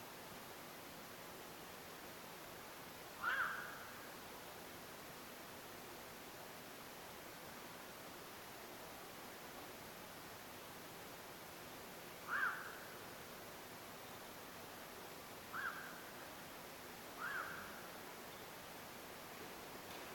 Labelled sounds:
Black-crowned Night Heron (Nycticorax nycticorax)
- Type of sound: nocturnal flight call